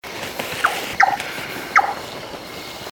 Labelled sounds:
Large-tailed Nightjar (Caprimulgus macrurus)
- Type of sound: song
- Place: Danzhou, Hainan, China
- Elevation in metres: 50
- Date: 2023-02-25 22:07